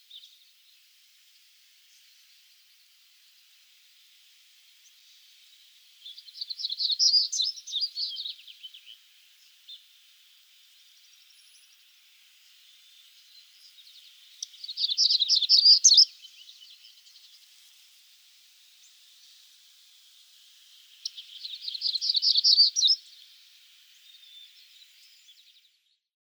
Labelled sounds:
Black-throated Grey Warbler (Setophaga nigrescens)